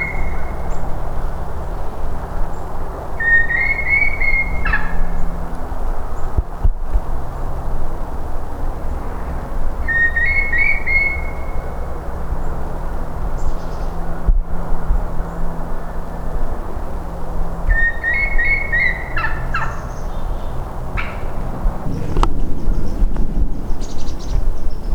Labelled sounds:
Wild Turkey (Meleagris gallopavo)